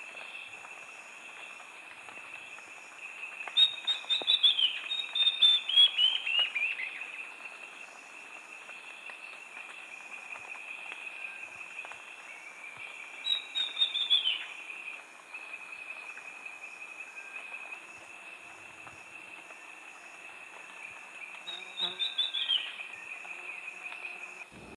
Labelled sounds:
Southern Chestnut-tailed Antbird (Sciaphylax hemimelaena)
- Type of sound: song